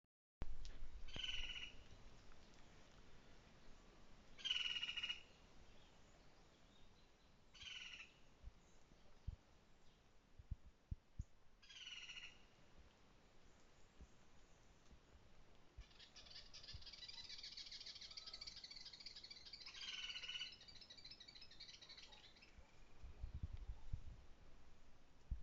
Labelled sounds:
Crimson-mantled Woodpecker (Colaptes rivolii)
- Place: Bogotá, Bogotá, Colombia
- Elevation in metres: 3100
- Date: 2020-05-16 06:00